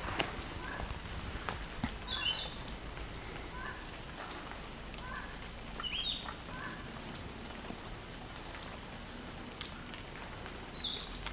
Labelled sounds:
Grey-hooded Bush Tanager (Cnemoscopus rubrirostris)
- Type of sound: song